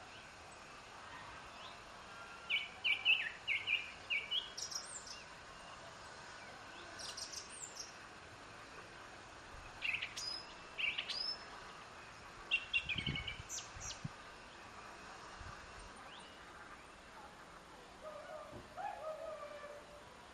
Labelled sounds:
Song Thrush (Turdus philomelos)
- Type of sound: song